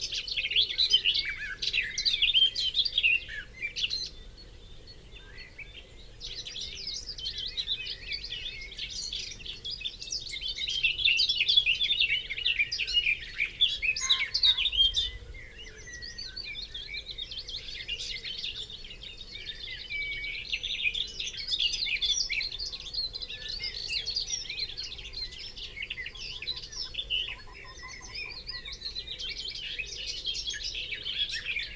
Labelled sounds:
Garden Warbler (Sylvia borin)
- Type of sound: song